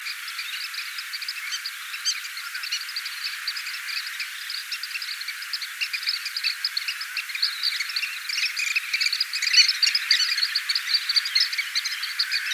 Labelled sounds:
Kentish Plover (Charadrius alexandrinus)
- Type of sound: call, flight call
- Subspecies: alexandrinus
- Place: Larnaca Sewage Works, Cyprus
- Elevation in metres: 0
- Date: 2016-07-30 06:30
- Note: calls of a flock of c. 60 birds in flight, approaching towards the end of the recording. c. 5 prominent calls of a Spur-winged Lapwing included in the recording